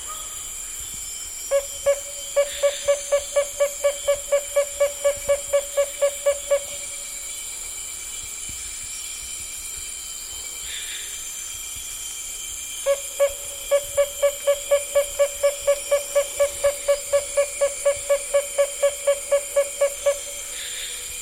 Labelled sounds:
Red-crowned Barbet (Psilopogon rafflesii)
- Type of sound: song
- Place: Panti Bird Sanctuary, Johor, Malaysia
- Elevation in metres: 30
- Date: 2014-07-20 08:30